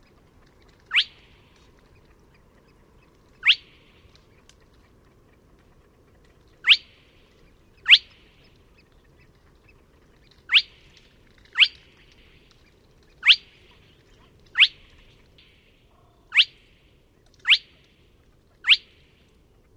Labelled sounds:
Spotted Crake (Porzana porzana)
- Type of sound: song